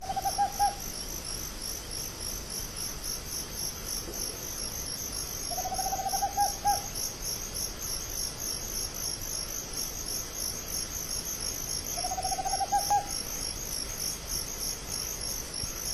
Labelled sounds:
Tropical Screech Owl (Megascops choliba)
- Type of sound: song
- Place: Salto, Uruguay
- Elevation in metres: 160
- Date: 2011-10-21 21:00